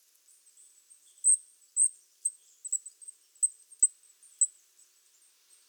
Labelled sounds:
Goldcrest (Regulus regulus)
- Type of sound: call
- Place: Pape, Rucavas pagasts, Latvia
- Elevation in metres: 0
- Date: 2005-10-18 12:31